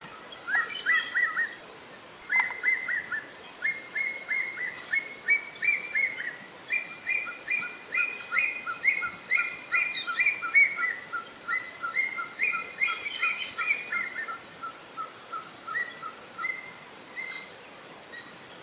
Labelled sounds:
Ornate Hawk-Eagle (Spizaetus ornatus)
- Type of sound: song
- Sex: male
- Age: adult
- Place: Santa Rita do Novo Destino, Goiás, Chácara Jayrson, Brazil
- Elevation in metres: 500
- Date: 2022-07-30 8:14